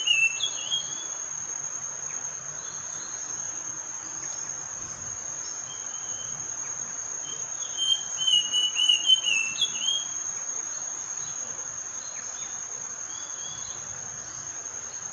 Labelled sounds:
Blue-black Grosbeak (Cyanoloxia cyanoides)